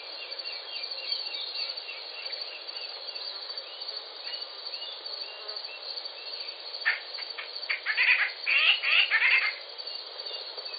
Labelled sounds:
Grey-olive Greenbul (Phyllastrephus cerviniventris)
- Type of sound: song